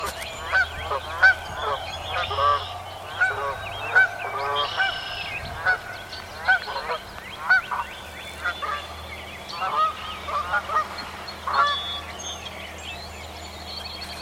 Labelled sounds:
Canada Goose (Branta canadensis)
- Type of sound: flight call
- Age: adult
- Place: Whitewater Township (near Harrison), Hamilton County, Ohio, United States
- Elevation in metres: 160
- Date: 2022-05-11 11:22
- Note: Flock of 5 landing on lake